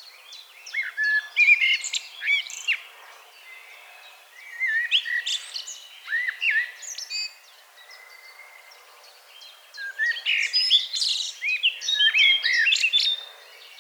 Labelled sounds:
Common Blackbird (Turdus merula)
- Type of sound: song